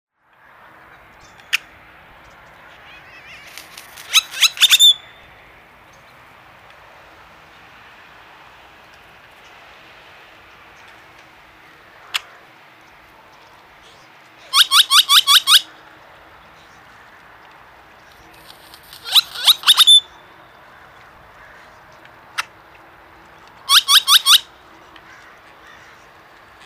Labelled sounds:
Great-tailed Grackle (Quiscalus mexicanus)
- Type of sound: song
- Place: Santee Lakes Recreation Preserve (near Santee), San Diego County, California, United States
- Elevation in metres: 100
- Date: 2018-10-27 09:22